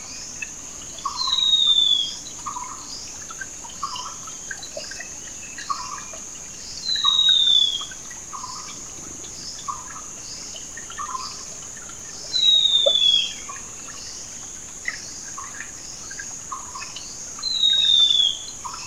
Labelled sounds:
Eyebrowed Wren-Babbler (Napothera epilepidota)
- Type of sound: song
- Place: Doi Phu Kha National Park (near Tambon Phu Kha), Amphoe Pua, Chang Wat Nan, Thailand
- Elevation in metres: 1200
- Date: 2021-02-22 12:00